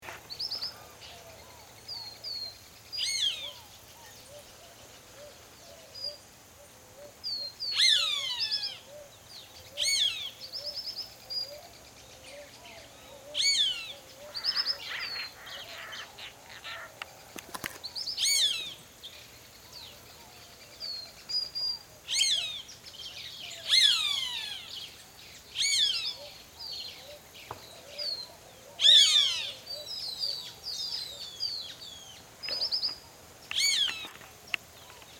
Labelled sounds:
Roadside Hawk (Rupornis magnirostris)
- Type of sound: song
- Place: Bahía Jiquilisco-Cantón Salinas de Sisiguayo, El Salvador
- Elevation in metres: 0
- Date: 2014-01-11 09:30
- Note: Un especímen de Rupornis magnirostris estaba posado sobre un árbol y emitió su llamado. Luego de un minuto aproximadamente, en que yo lo fotografié, apareció volando el segundo, perchándose sobre el mismo árbol, a unos 4 metros de el otro. Ambos comenzaron a cantar alternadamente